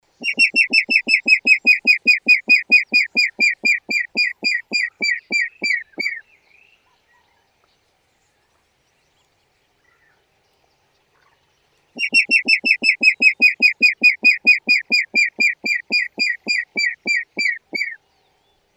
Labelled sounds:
African Rail (Rallus caerulescens)
- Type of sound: duet
- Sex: female, male
- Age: adult
- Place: Ekurhuleni (near Nigel), Sedibeng, Gauteng, South Africa
- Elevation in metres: 1600
- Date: 2007-02-24 06:00